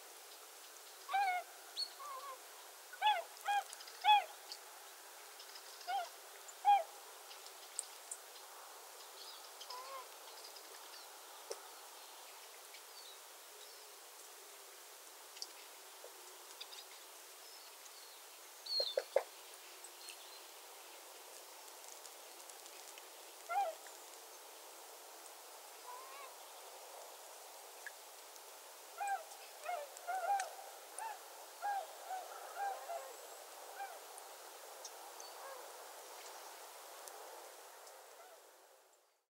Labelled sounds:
Tundra Swan (Cygnus columbianus)
- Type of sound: flight call